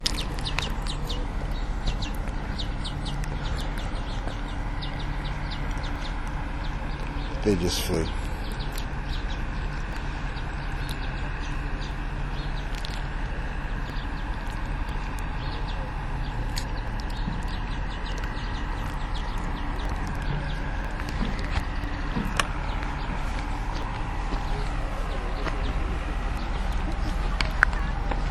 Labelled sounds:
European Greenfinch (Chloris chloris)
- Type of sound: call
- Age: juvenile
- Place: Yerushalayim, Israel
- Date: 2011-04-14 12:00
- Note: Pair of small greenish birds taking flight. First thoughts were warblers or buntings. Possible sunbirds?